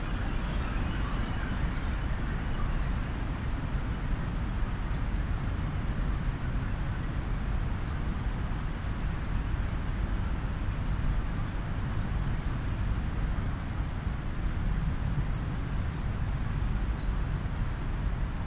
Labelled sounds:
Common Reed Bunting (Emberiza schoeniclus)
- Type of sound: call